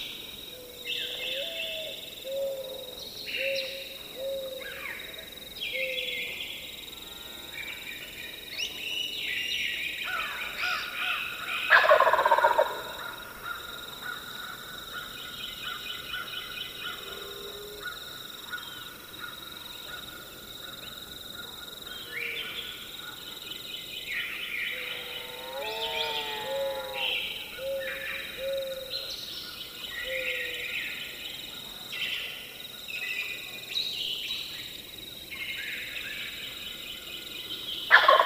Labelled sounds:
Wild Turkey (Meleagris gallopavo)
- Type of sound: song